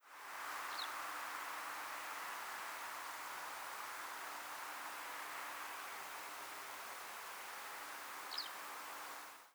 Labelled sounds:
Eurasian Skylark (Alauda arvensis)
- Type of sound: nocturnal flight call
- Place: Tartu, Tartu City, Tartu maakond, Estonia
- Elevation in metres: 60
- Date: 2021-09-14 23:30